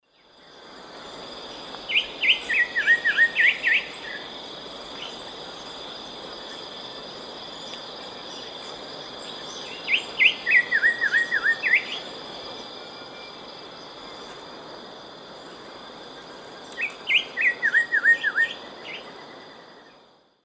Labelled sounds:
Blue-grey Saltator (Saltator coerulescens)
- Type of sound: flight call, song
- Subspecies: azarae
- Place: Zamora-Chinchipe: SE Zumba: turnoff to Chito on La Chonta - El Chorro road, Ecuador
- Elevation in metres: 1200